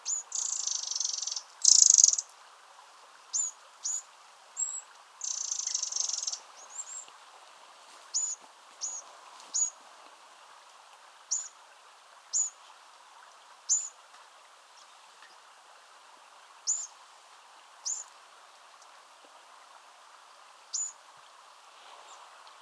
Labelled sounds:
Eurasian Wren (Troglodytes troglodytes)
- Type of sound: alarm call, begging call
- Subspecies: islandicus
- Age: juvenile
- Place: Southern Region, Iceland
- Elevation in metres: 110
- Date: 2018-08-14 08:00